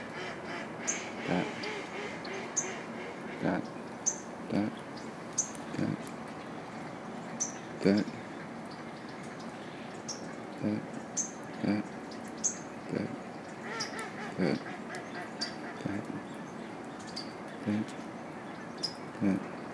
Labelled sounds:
Northern Waterthrush (Parkesia noveboracensis)
- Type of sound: call